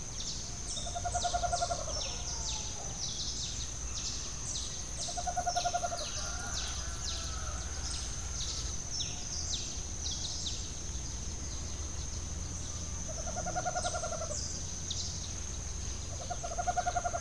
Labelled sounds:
Tropical Screech Owl (Megascops choliba)
- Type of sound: song
- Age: adult
- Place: Aruanã - GO (near Aruanã), Aruanã, Goiás, Brazil
- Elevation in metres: 260
- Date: 2024-03-22 5:58
- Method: in the hand